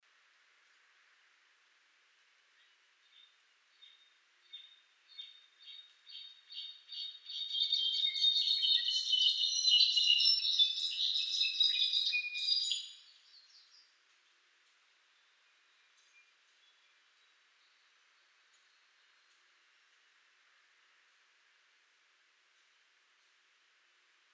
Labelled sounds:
Brown-backed Solitaire (Myadestes occidentalis)
- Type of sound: song
- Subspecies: oberholseri
- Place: Campamento El Triunfo, Chiapas, Mexico
- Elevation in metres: 1900
- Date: 2015-03-23 15:52